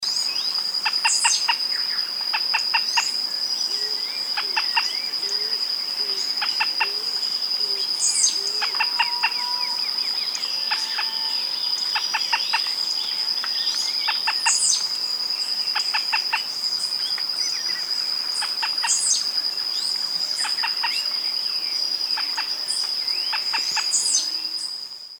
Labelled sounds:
Pinto's Spinetail (Synallaxis infuscata)
- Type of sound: song
- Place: Murici, Alagoas, Brazil
- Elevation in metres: 550
- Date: 2001-11-12 06:01
- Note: Just outside IBAMA reserve. Strip of forest on one side of road, pasture on the other